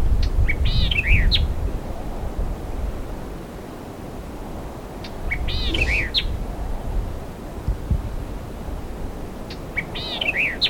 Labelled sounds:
White-eyed Vireo (Vireo griseus)
- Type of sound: song